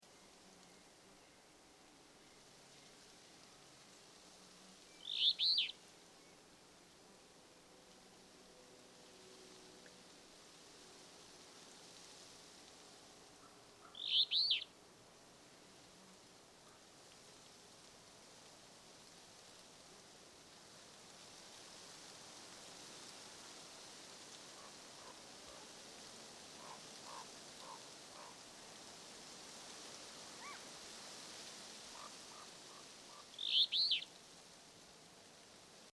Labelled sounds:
Alder Flycatcher (Empidonax alnorum)
- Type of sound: song
- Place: Beluga--North Bog, Kenai Peninsula Borough, Alaska, United States
- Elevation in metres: 40
- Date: 2015-06-21 12:00